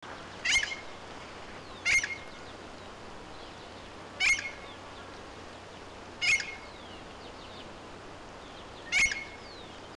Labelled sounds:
Andean Flicker (Colaptes rupicola)
- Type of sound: Calls (single)
- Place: Willcarpay - near Cusco City, Peru
- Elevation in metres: 3380
- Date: 2008-03-07 11:00